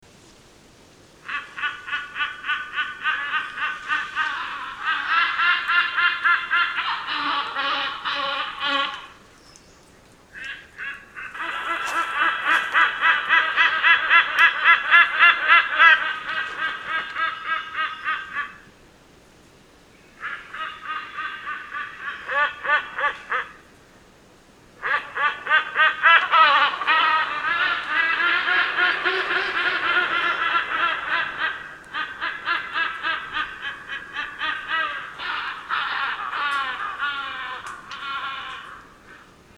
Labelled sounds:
Silvery-cheeked Hornbill (Bycanistes brevis)
- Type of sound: call
- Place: Bishangari, Lake Langano, Ethiopia
- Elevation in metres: 1600
- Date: 2014-12-28 16:45
- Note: natural vocalization; calls from three birds that were loosely associated with another five or so individuals moving through the canopy of tall primary forest